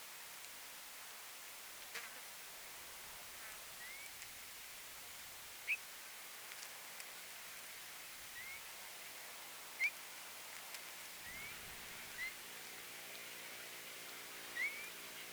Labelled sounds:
Bar-tailed Lark (Ammomanes cinctura)
- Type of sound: call